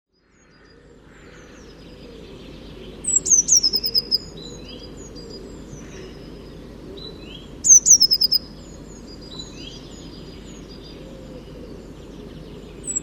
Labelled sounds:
Eurasian Blue Tit (Cyanistes caeruleus)
- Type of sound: song
- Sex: male
- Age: adult
- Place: Nävekvarn, Nyköping Municipality, Södermanlands län, Sweden
- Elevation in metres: 40
- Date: 2020-04-10 04:30